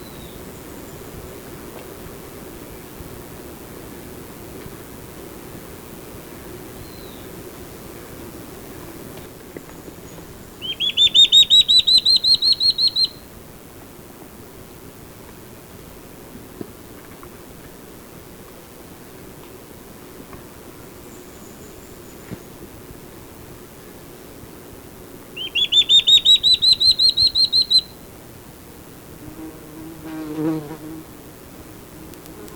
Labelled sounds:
Crescent-faced Antpitta (Grallaricula lineifrons)